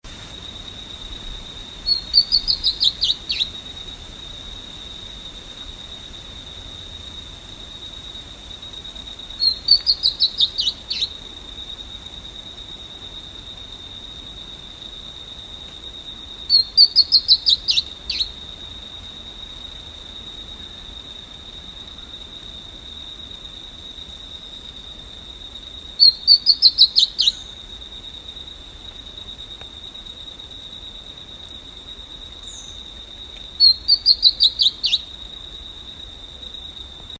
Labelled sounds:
Bertoni's Antbird (Drymophila rubricollis)
- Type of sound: song
- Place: Parque Provincial Cruce Caballero, San Pedro, Misiones, Argentina
- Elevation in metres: 650
- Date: 2016-12-13 17:00
- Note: About 10ft away in dense understory of Araucaria forest. Amplified with Audacity